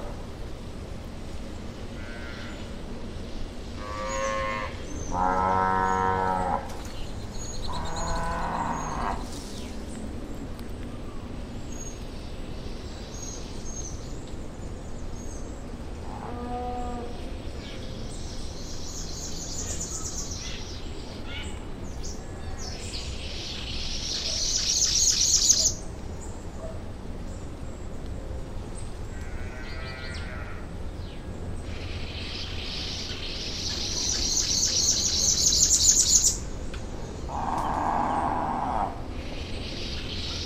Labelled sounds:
Bananaquit (Coereba flaveola)
- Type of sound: song
- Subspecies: oblita
- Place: Jardín Botánico de San Andrés, Colombia
- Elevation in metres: 30
- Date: 2016-04-19 03:30